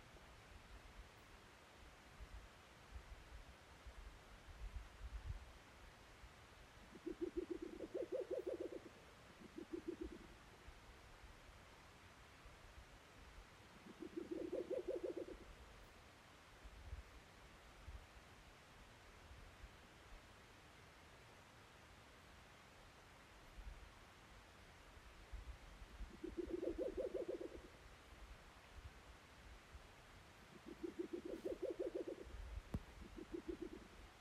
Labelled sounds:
Tawny-browed Owl (Pulsatrix koeniswaldiana)